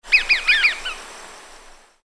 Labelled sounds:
White-rumped Sirystes (Sirystes albocinereus)
- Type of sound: canto
- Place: Ramal do Noca, Brazil
- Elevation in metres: 200
- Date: 2018-07-20 12:00